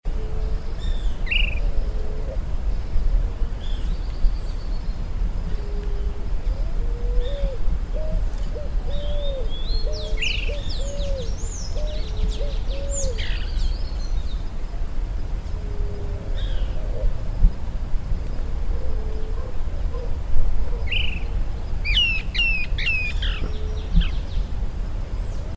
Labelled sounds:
Short-crested Flycatcher (Myiarchus ferox)
- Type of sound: call, song
- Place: Garça, São Paulo, Brazil
- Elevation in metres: 650
- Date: 2010-10-30 10:00